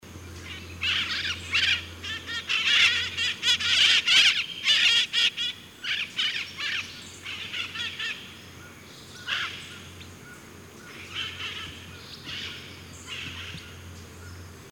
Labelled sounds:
Red-masked Parakeet (Psittacara erythrogenys)
- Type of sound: flight call
- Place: El Oro: Reserva Buenaventura 9 km WNW Piñas, Ecuador
- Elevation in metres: 900
- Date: 1991-02-01 6:00